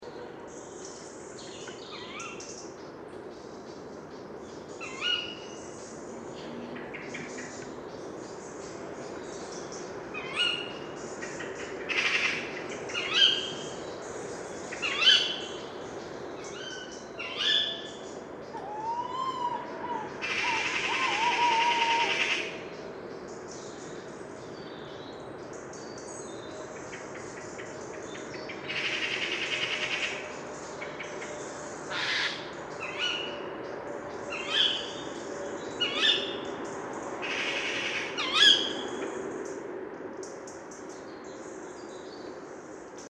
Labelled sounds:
Tawny Owl (Strix aluco)
- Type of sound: call
- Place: London Borough of Haringey (near London), Greater London, England, United Kingdom
- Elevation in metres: 90
- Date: 2016-09-22 06:00